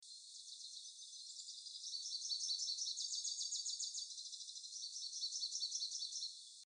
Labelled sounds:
Rufous-capped Warbler (Basileuterus rufifrons)
- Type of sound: song
- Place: San Pedro Garza García, San Pedro Garza García, Nuevo León, Mexico
- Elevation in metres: 1300
- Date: 2021-06-16 06:39